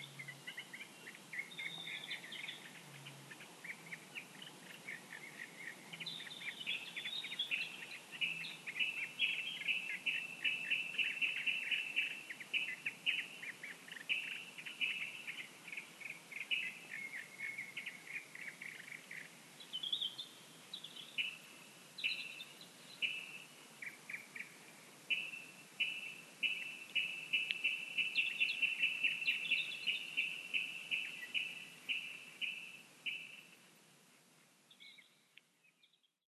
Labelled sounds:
Water Rail (Rallus aquaticus)
- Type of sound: song